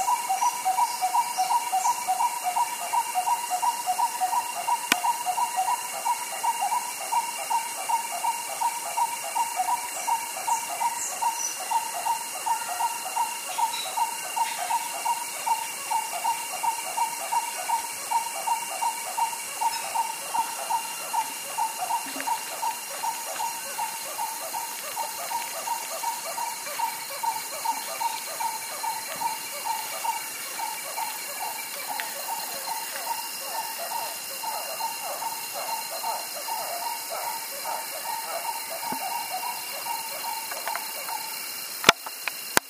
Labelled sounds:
Spot-winged Wood Quail (Odontophorus capueira)
- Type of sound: metros song